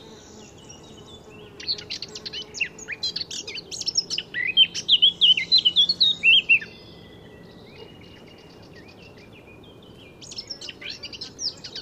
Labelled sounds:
Eurasian Blackcap (Sylvia atricapilla)
- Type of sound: song